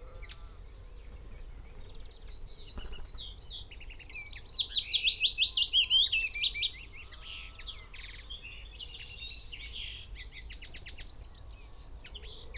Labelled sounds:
Willow Warbler (Phylloscopus trochilus)
- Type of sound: song